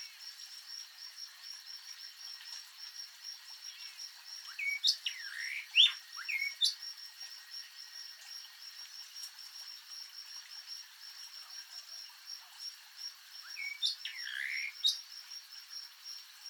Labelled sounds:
Blue Mockingbird (Melanotis caerulescens)
- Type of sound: song